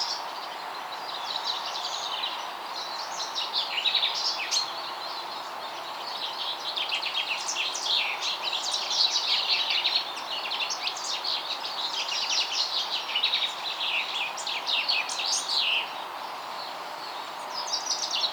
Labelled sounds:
Common Chaffinch (Fringilla coelebs)